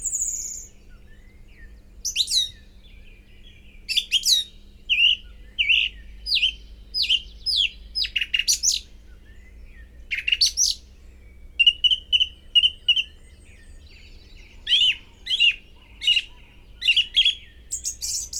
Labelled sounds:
Song Thrush (Turdus philomelos)
- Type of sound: song
- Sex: male
- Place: Ryedale District (near Helperthorpe), North Yorkshire, England, United Kingdom
- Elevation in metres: 80
- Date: 2014-03-14 06:07